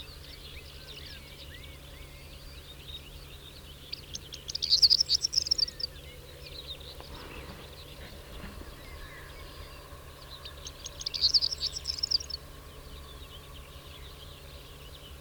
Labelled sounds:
Corn Bunting (Emberiza calandra)
- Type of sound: song